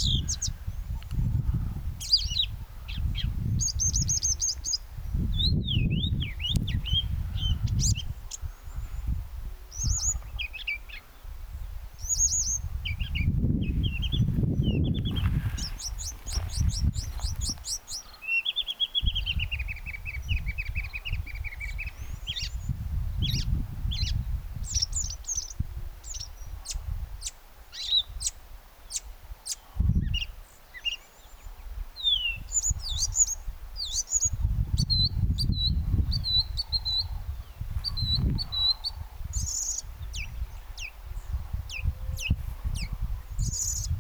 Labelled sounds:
Kalahari Scrub Robin (Cercotrichas paena)